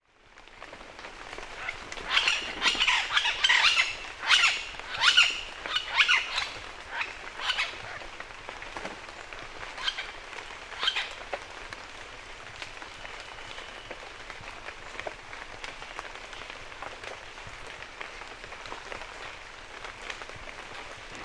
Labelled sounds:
Blond-crested Woodpecker (Celeus flavescens)
- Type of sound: call
- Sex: female, male
- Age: adult
- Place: Estrada dos tucanos, Paraibuna, São Paulo, Brazil
- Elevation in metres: 800
- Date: 2020-04-28 08:00
- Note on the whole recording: Gravado na borda de um grande remanescente de floresta atlântica em floresta secundária em estágio avancado de regeneração